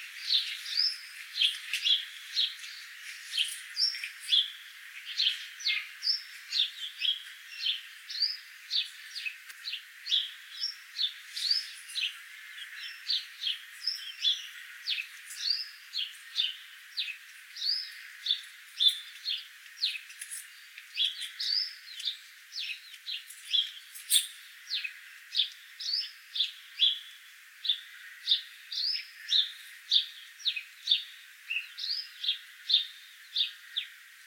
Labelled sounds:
House Sparrow (Passer domesticus)